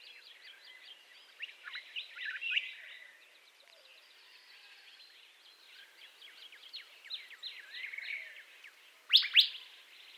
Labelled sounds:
Curve-billed Thrasher (Toxostoma curvirostre)